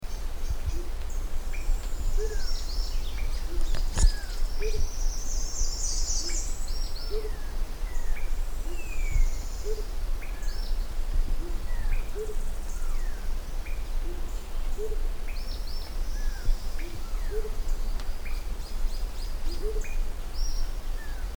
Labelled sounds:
Rufous Motmot (Baryphthengus martii)
- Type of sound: song
- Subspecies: semirufus
- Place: Ecuador Mindo, Pichincha, Ecuador
- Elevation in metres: 1200
- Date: 2003-02-04